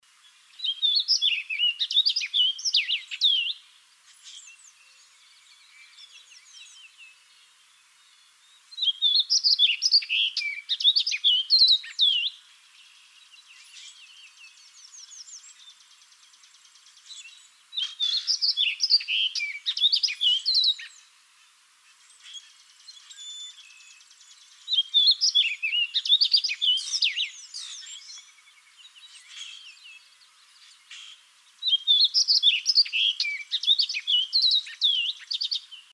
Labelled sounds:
Orchard Oriole (Icterus spurius)
- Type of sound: song
- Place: Tawas Point, Michigan, United States
- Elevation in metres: 180
- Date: 2016-05-22 06:30